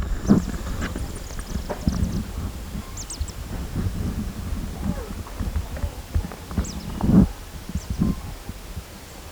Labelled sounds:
Pale-rumped Swift (Chaetura egregia)
- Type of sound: flight call
- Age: adult
- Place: Plataforma, San Martin, Peru
- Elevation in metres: 1600
- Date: 2022-11-08 15:00